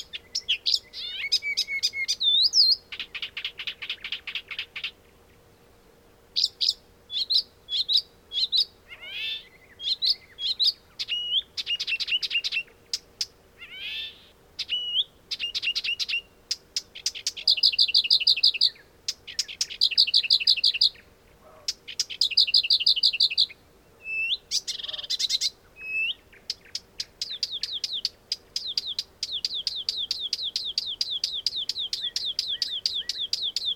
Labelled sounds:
Blyth's Reed Warbler (Acrocephalus dumetorum)
- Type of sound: song